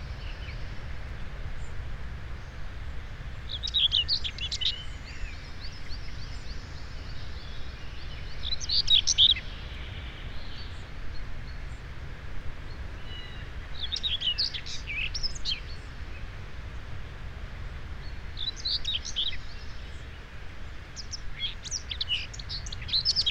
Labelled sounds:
Common Whitethroat (Curruca communis)